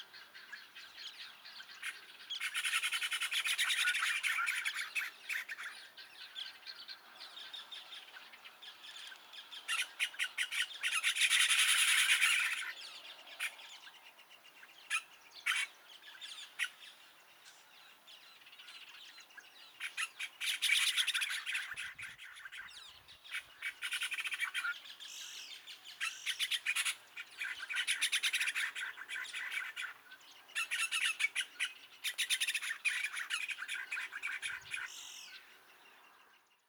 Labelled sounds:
White-billed Buffalo Weaver (Bubalornis albirostris)